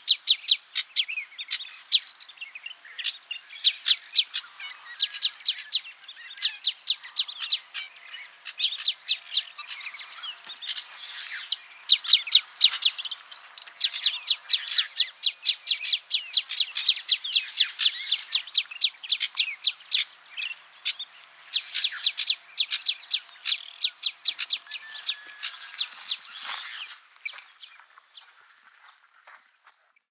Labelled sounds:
Beautiful Sunbird (Cinnyris pulchellus)